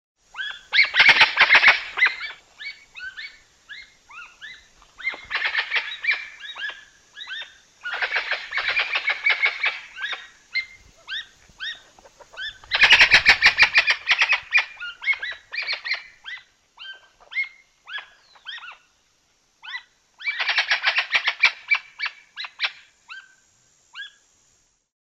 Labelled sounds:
Chaco Chachalaca (Ortalis canicollis)
- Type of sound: call
- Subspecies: canicollis
- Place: Reserva El Bagual, Formosa, Argentina